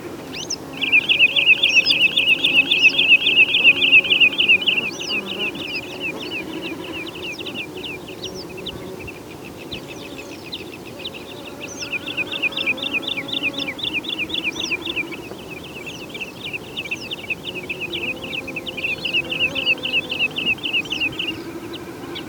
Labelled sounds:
Wood Sandpiper (Tringa glareola)
- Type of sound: song
- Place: Kautokeino kommune, Finnmark, Norway
- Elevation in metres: 320
- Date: 2021-07-03 04:30